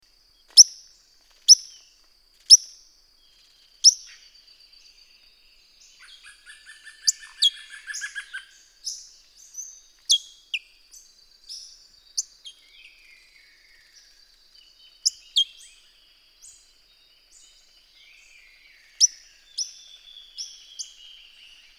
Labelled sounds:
Orange-throated Tanager (Wetmorethraupis sterrhopteron)
- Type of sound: call
- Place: Miazi, Zamora-Chinchipe, Ecuador
- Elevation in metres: 940
- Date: 2011-08-15 10:00
- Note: natural vocalization; calls in flight, followed by a few calls while perched, followed by a few more calls in flight